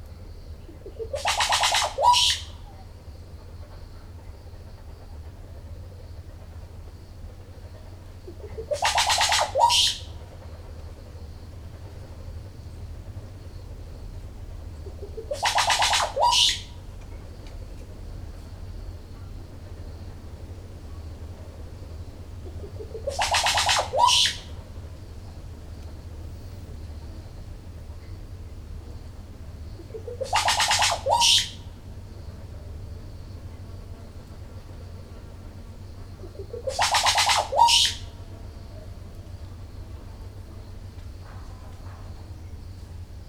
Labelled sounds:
Dusky-green Oropendola (Psarocolius atrovirens)
- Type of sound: song